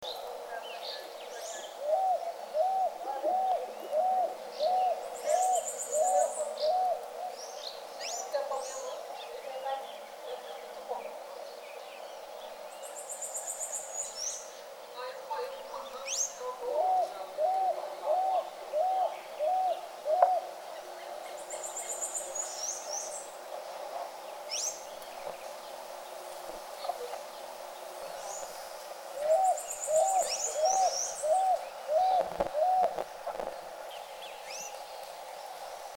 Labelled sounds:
Picui Ground Dove (Columbina picui)
- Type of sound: song
- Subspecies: strepitans
- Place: Belmonte, Bahia, Brazil
- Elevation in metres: 20
- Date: 2017-03-29 07:30
- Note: FCF2036 - Fonoteca Casa da Floresta